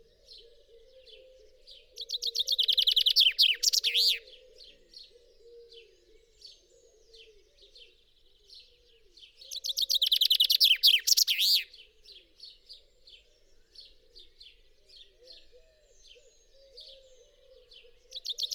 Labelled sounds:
Common Chaffinch (Fringilla coelebs)
- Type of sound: song